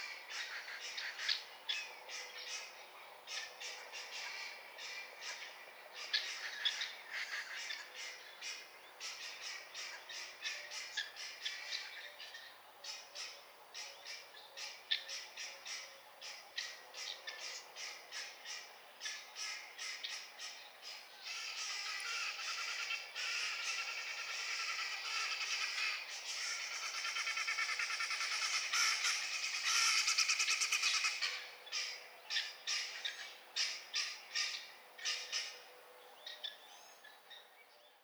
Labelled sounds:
Helmeted Guineafowl (Numida meleagris)
- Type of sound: call